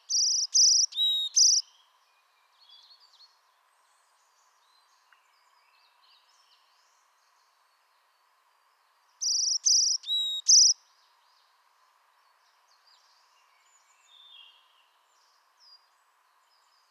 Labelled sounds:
Varied Tit (Sittiparus varius)
- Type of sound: song